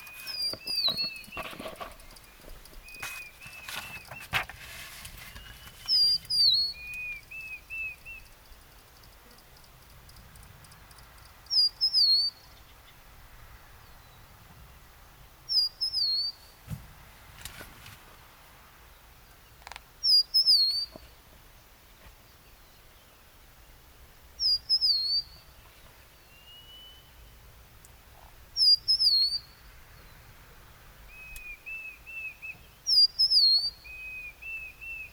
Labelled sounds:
Rufous-naped Lark (Mirafra africana)
- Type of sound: song